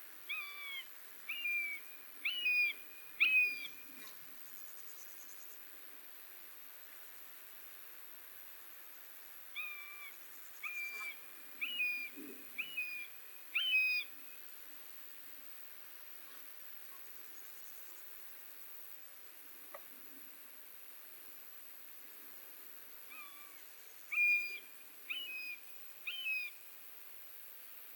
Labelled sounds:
Common Buzzard (Buteo buteo)
- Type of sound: flight call